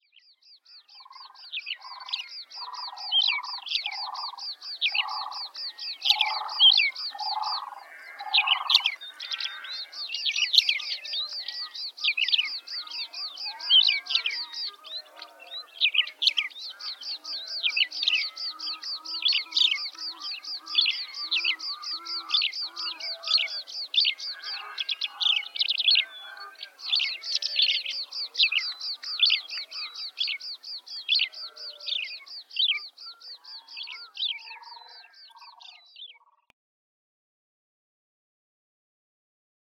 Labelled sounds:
Rufous-eared Warbler (Malcorus pectoralis)
- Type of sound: Sheep bleating., call
- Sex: male
- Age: adult
- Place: Emthanjeni Local Municipality, Bo-Karoo, Northern Cape, South Africa
- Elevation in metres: 1300
- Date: 2020-10-16 11:30
- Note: Calling from low bush in Karoo